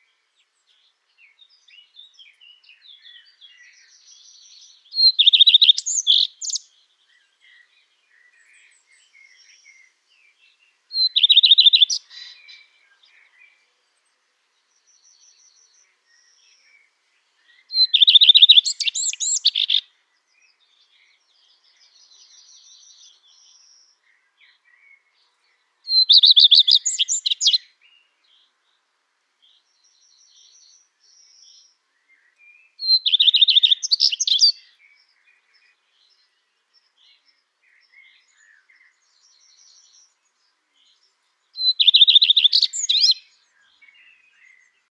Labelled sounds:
Common Redstart (Phoenicurus phoenicurus)
- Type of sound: song